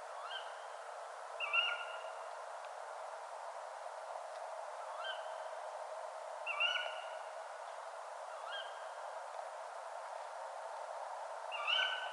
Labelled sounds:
Tawny Owl (Strix aluco)
- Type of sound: call